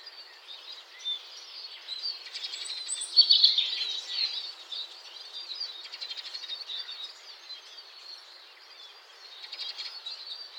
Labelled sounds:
Eurasian Siskin (Spinus spinus)